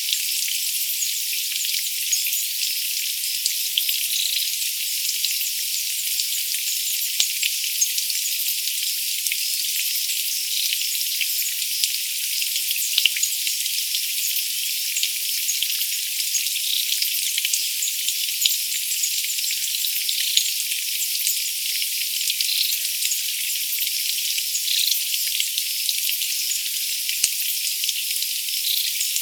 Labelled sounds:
Cinnamon Bracken Warbler (Bradypterus cinnamomeus)
- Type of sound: call